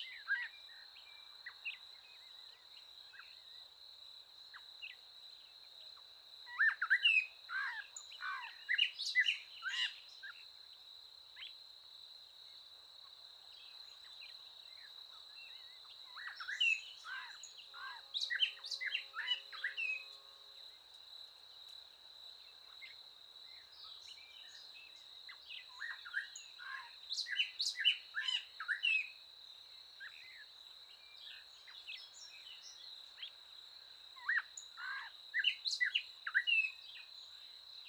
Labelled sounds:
Blue Mockingbird (Melanotis caerulescens)
- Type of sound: song